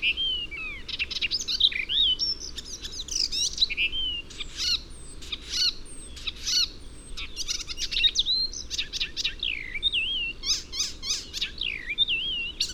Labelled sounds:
Icterine Warbler (Hippolais icterina)
- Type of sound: song